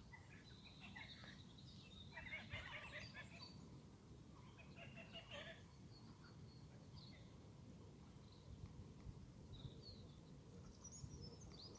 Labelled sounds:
Common Pochard (Aythya ferina)